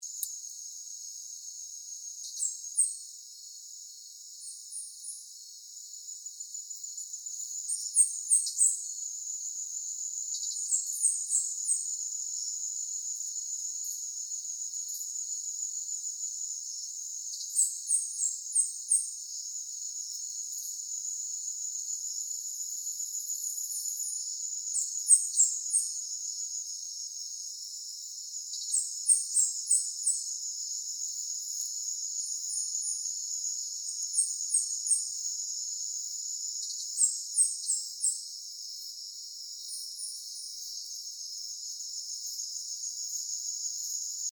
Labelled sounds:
Fulvous-crested Tanager (Tachyphonus surinamus)
- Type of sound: call, song
- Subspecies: brevipes
- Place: Bosque de los Gregorianos, Colombia
- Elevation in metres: 460
- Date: 2021-02-17 15:00